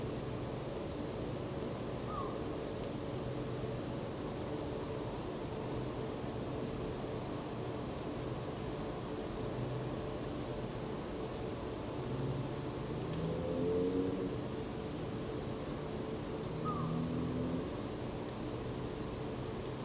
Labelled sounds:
Eurasian Bittern (Botaurus stellaris)
- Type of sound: call, flight call, nocturnal flight call
- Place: Great Britain (near Scopwick), Lincolnshire, England, United Kingdom
- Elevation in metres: 20
- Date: 2021-04-13 22:50
- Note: Recorder runs all night in garden in rural Lincolnshire. Calls at 2s and 16.6s. Originally a mystery recording